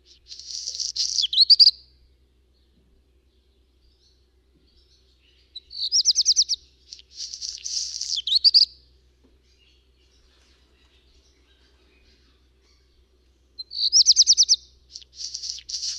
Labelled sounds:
Black Redstart (Phoenicurus ochruros)
- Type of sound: song